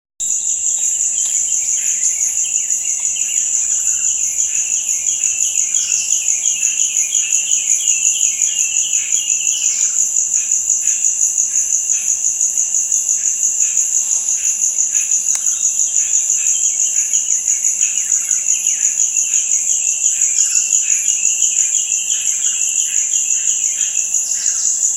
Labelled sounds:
Grey Longbill (Macrosphenus concolor)
- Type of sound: song
- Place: Parc National de la Forêt du Banco, Abidjan, Ivory Coast
- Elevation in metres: 30
- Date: 2020-07-05 10:00